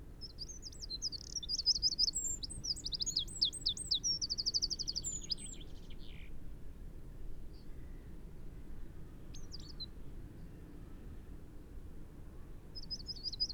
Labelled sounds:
Eurasian Wren (Troglodytes troglodytes)
- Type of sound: song